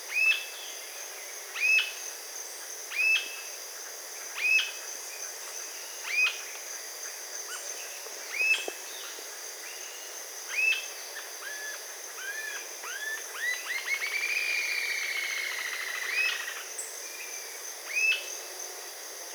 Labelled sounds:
Bluish-fronted Jacamar (Galbula cyanescens)
- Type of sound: duet